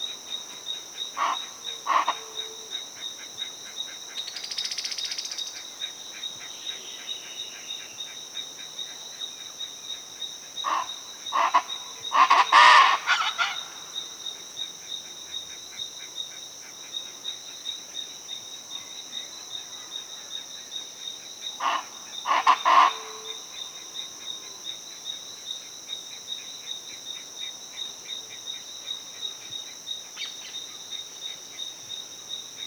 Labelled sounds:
Chaco Chachalaca (Ortalis canicollis)
- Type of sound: song
- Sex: female, male
- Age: adult
- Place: Bonito, Mato Grosso do Sul, Brazil
- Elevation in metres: 420
- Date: 2023-11-20 06:30